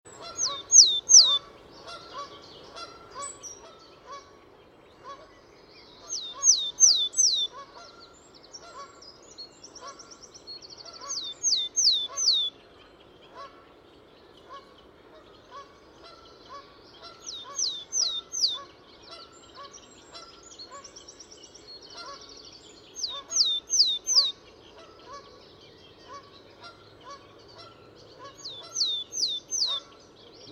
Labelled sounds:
Willow Tit (Poecile montanus)
- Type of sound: song
- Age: adult
- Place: De Zegge (near Geel), Antwerpen, Vlaanderen, Belgium
- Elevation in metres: 10
- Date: 2020-05-07 07:40